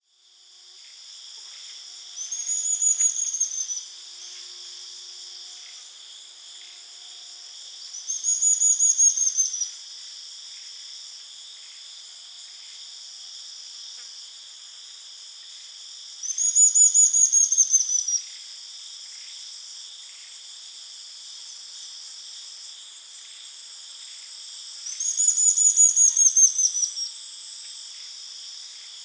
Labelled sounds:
Rio Madeira Stipplethroat (Epinecrophylla amazonica)
- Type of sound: song
- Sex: male
- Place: AM-354, Km 18, Careiro, Amazonas, Brazil
- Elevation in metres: 40
- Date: 2019-03-27 09:15
- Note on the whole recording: Terra firme, low level, just above the forest floor